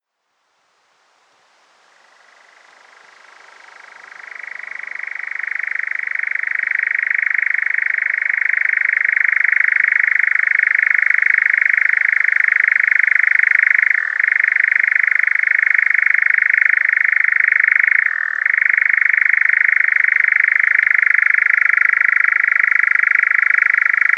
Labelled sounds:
European Nightjar (Caprimulgus europaeus)
- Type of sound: song
- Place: Rozendaal, Rozendaal, Gelderland, Netherlands
- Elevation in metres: 60
- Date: 2019-06-18 23:55
- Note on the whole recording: same individual as XC482366